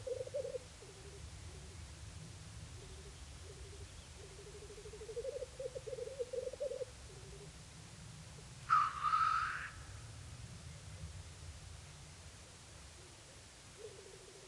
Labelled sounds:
Black Grouse (Lyrurus tetrix)
- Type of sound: song